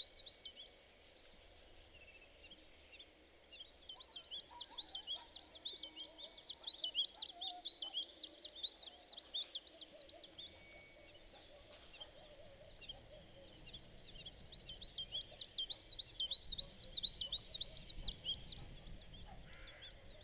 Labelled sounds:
Lanceolated Warbler (Locustella lanceolata)
- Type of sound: song